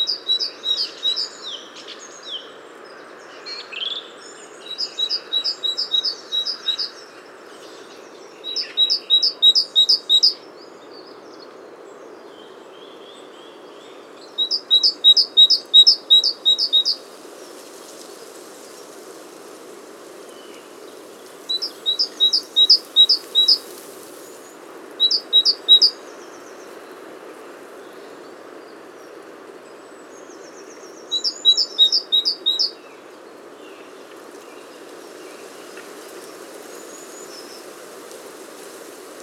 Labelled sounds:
Great Tit (Parus major)
- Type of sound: song